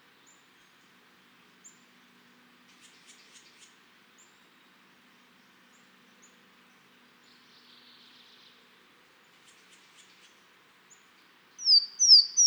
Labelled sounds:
Louisiana Waterthrush (Parkesia motacilla)
- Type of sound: song